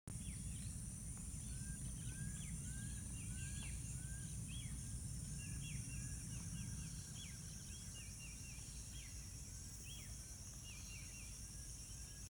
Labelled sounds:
Scarlet-rumped Cacique (Cacicus microrhynchus)
- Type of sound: call, ship engine in the canal, song
- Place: Corregimiento de Cristóbal (near Gamboa), Colón, Provincia de Colón, Panama
- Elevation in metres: 50
- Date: 2017-09-18 06:00
- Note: Canopy Tower at the Panama Rainforest Discovery Center: Audio: no modification Habitat: rainforest Thank you very much to Kent Livezey for doing the IDs in this audio recording